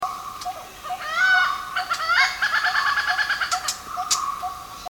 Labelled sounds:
Malabar Grey Hornbill (Ocyceros griseus)
- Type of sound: call
- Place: Top Slip, Indira Gandhi National Park, Coimbatore, Tamil Nadu, India
- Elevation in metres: 751
- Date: 2010-01-19